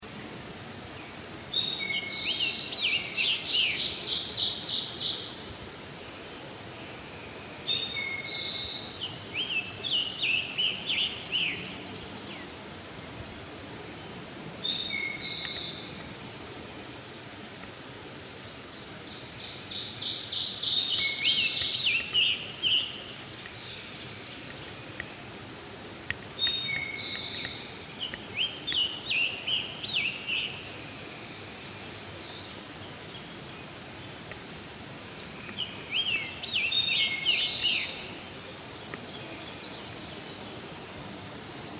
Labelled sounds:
Black-and-white Warbler (Mniotilta varia)
- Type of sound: song
- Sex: male
- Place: Milford Town (near Hollis), Hillsborough County, New Hampshire, United States
- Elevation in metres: 160
- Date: 2018-05-26 16:00
- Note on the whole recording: Very minor noise reduction Young hardwood forest